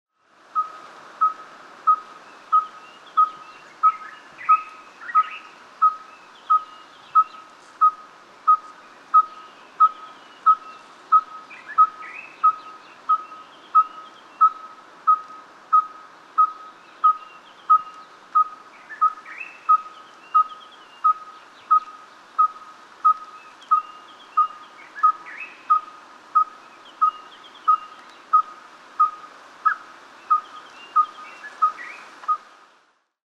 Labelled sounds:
Yellow-fronted Tinkerbird (Pogoniulus chrysoconus)
- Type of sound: song
- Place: Mutinondo Wilderness area, Northern Province, Zambia
- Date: 2016-09-12 07:45